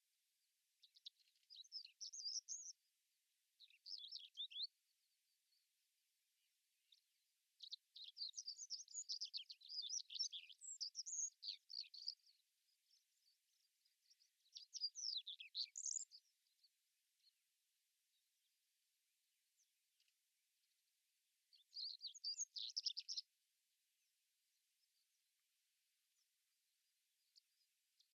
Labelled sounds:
Little Bunting (Emberiza pusilla)
- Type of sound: song